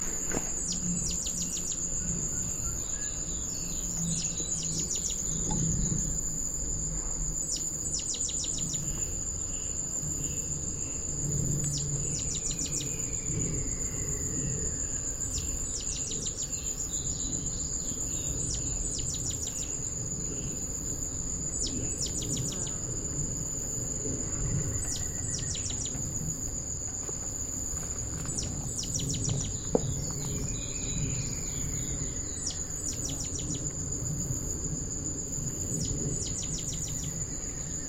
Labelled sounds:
Black-chested Sparrow (Peucaea humeralis)
- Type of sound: song
- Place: San Pedro La Junta, Puebla, Mexico
- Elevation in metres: 1100
- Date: 2016-07-14 17:30